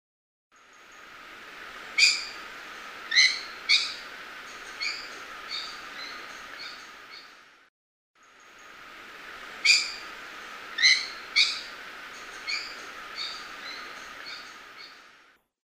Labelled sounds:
Maroon-tailed Parakeet (Pyrrhura melanura)
- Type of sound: flight call
- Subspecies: pacifica
- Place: Esmeraldas: El Cristal Alto, Río Pachamama valley, Ecuador
- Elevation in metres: 1300
- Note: Moore et al. 2013: Bird Sounds of Ecuador DVD 1-2 birds. Looped once